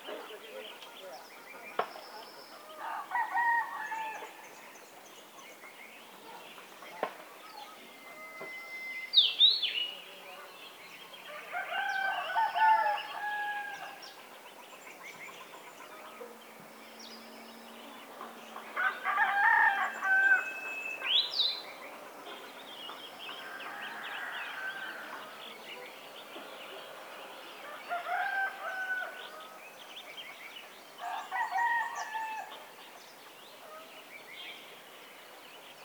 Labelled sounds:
Brown-flanked Bush Warbler (Horornis fortipes)
- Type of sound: song